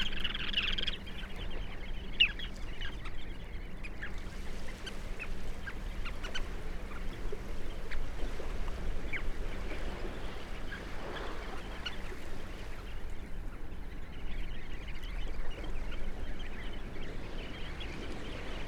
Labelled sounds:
Sanderling (Calidris alba)
- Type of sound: call